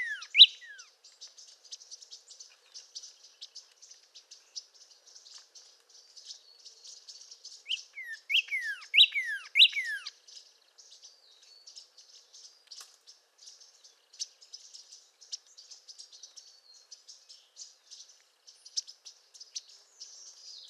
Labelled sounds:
Northern Cardinal (Cardinalis cardinalis)
- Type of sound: song